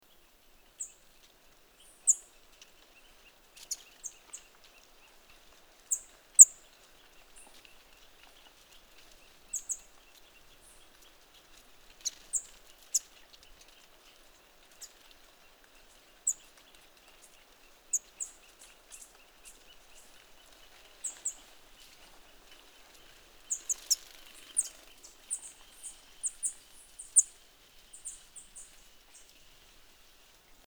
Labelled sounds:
Flame-faced Tanager (Tangara parzudakii)
- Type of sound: call
- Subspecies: lunigera
- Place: Chical road, Carchi, Ecuador
- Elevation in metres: 2200
- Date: 2011-08-01 11:00
- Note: natural vocalization; calls from a pair of birds foraging low in a fruiting bush. The last few calls are in flight